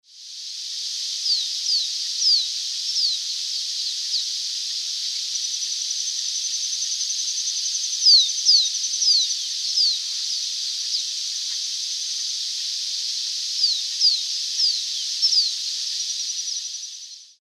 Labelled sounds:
Marsh Seedeater (Sporophila palustris)
- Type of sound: song
- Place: Puerto Boca, Gualeguaychu, Entre Rios, Argentina
- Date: 1992-12-26